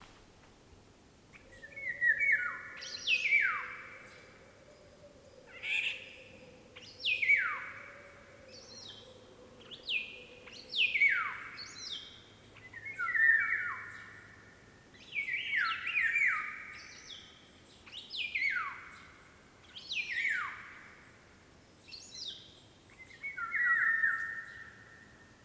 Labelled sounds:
Eurasian Golden Oriole (Oriolus oriolus)
- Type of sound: call, song, subsong
- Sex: male, uncertain
- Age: adult, juvenile
- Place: Gmina Rydzyna (near Nowawieś), leszczyński, Wielkopolskie, Poland
- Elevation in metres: 130
- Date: 2022-07-24 07:30
- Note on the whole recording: Coniferous forest. "Family flock?" of adult male and 3 juveniles. Recorder Zoom H5 + Sennheiser MKE 600. No edit